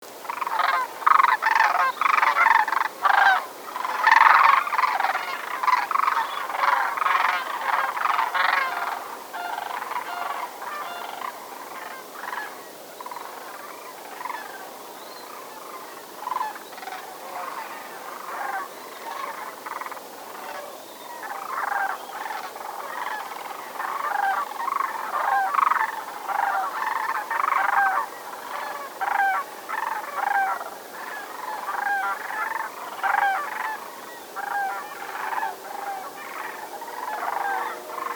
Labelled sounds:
Sandhill Crane (Antigone canadensis)
- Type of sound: begging call, call
- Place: NW Oak Island Rd, Sauvie Island, Multnomah County, Oregon, United States
- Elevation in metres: 10
- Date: 2019-11-06 11:31